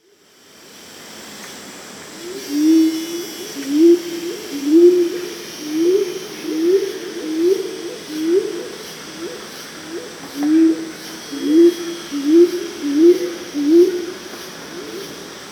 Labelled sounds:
Superb Fruit Dove (Ptilinopus superbus)
- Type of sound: song
- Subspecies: superbus
- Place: Mt Lewis, Atherton Tableland, Qld, Australia
- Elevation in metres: 1000
- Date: 2017-01-19 07:30
- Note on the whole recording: Several birds calling